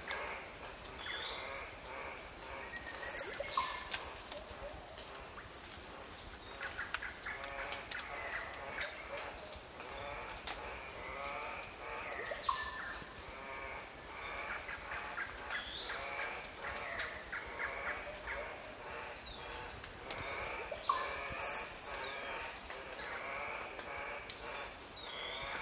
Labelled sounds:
Andean Cock-of-the-rock (Rupicola peruvianus)
- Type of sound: call